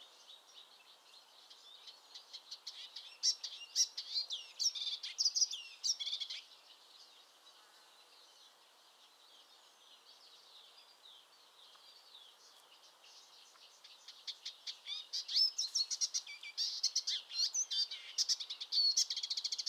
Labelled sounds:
Western Olivaceous Warbler (Iduna opaca)
- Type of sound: song